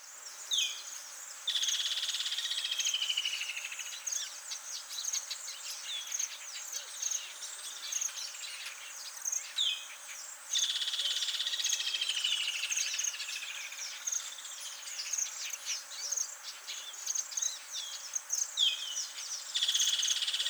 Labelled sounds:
Woodland Kingfisher (Halcyon senegalensis)
- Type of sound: song
- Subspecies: senegalensis
- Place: Réserve de faune de Ndiael, Saint-Louis, Senegal
- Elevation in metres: 0
- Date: 2018-10-04 08:30